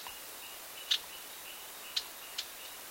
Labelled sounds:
Azara's Spinetail (Synallaxis azarae)
- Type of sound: call
- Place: Ibague, Finca Los Molinos, Corregimiento de Dantas, Tolima, Colombia
- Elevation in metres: 2000
- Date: 2005-03-22 10:50
- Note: reclamos